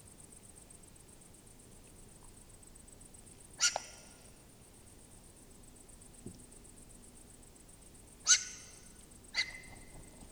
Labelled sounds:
Ural Owl (Strix uralensis)